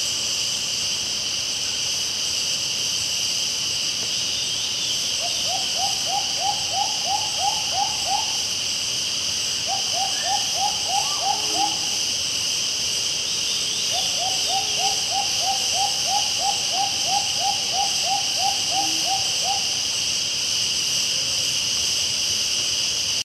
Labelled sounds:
Amboyna Cuckoo-Dove (Macropygia amboinensis)
- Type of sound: song